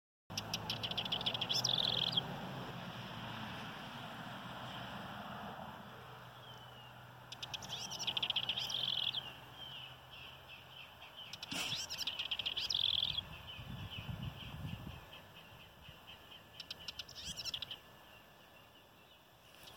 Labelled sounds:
House Wren (Troglodytes aedon)
- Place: Carretera Austral / Puente Chamiza (near Chamiza), Llanquihue, Los Lagos, Chile
- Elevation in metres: 25
- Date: 2020-09-13 14:12